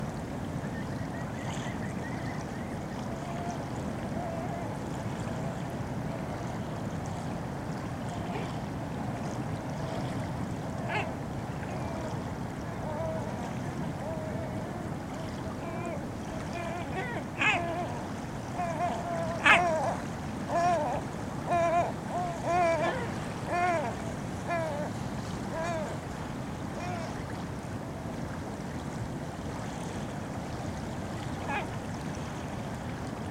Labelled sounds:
Great Black-backed Gull (Larus marinus)
- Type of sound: call, flight call
- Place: Ireland (near Ballyvoge), Cork, County Cork, Ireland
- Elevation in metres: 50
- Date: 2021-08-05 07:30